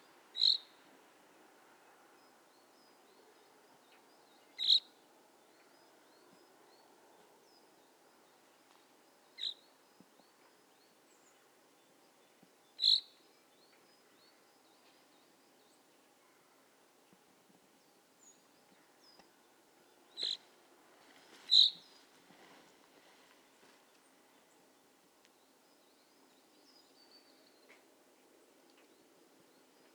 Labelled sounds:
Common Chaffinch (Fringilla coelebs)
- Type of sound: alarm call, call, flight call, various calls
- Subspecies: tyrrhenica
- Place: Quenza, Corse-du-Sud, Corse, France
- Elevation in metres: 1200
- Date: 2019-04-06 07:00